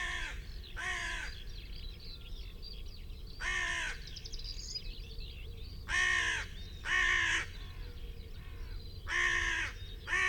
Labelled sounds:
Carrion Crow (Corvus corone)